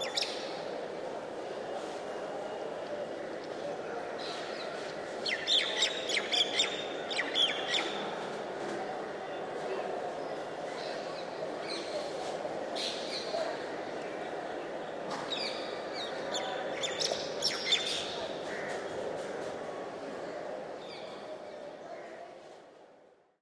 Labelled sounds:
Common Myna (Acridotheres tristis)
- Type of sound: song